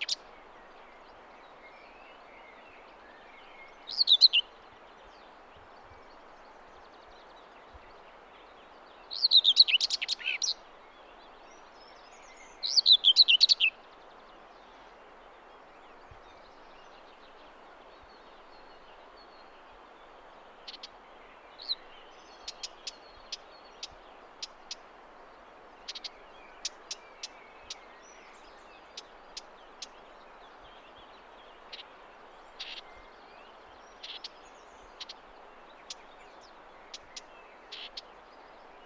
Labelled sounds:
Common Whitethroat (Curruca communis)